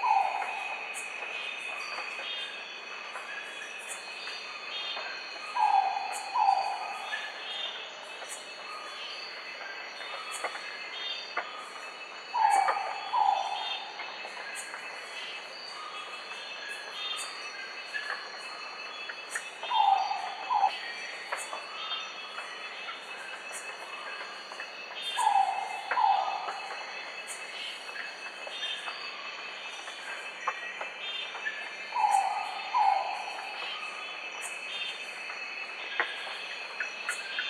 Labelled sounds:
Papuan Boobook (Ninox theomacha)
- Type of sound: song